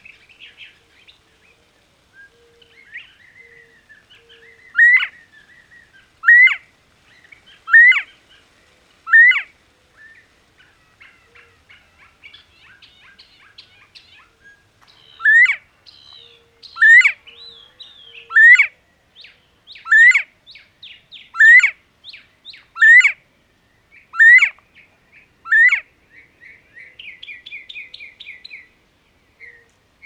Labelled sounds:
Northern Bobwhite (Colinus virginianus)
- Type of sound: call